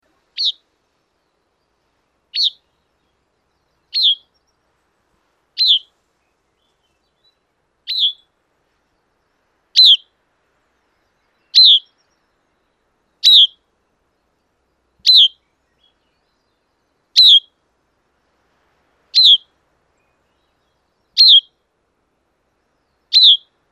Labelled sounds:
Bicknell's Thrush (Catharus bicknelli)
- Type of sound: call
- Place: Cannon Mountain, Grafton Co., New Hampshire, United States
- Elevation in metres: 1200
- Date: 2010-06-08 04:40